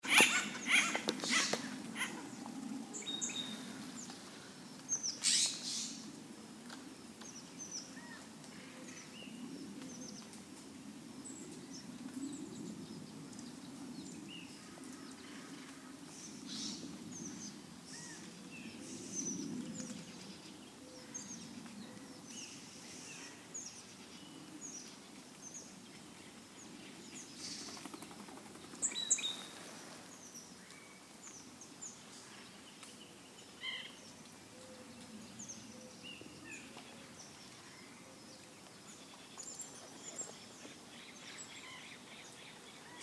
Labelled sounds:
California Scrub Jay (Aphelocoma californica)
- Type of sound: call
- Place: Pinnacles National Park, San Benito County, California, United States
- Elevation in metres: 480
- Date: 2019-05-22 09:30